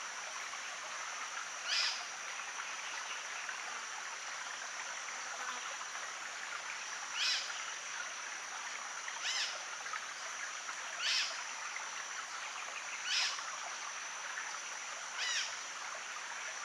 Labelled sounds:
Philippine Bulbul (Hypsipetes philippinus)
- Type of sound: song